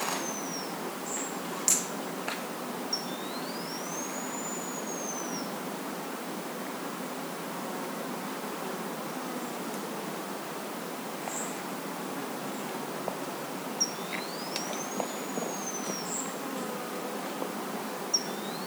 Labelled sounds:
Bumblebee Hummingbird (Selasphorus heloisa)
- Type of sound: song